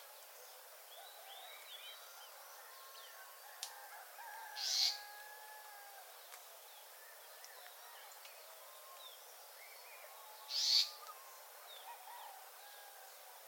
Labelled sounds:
Broad-billed Flycatcher (Myiagra ruficollis)
- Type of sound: call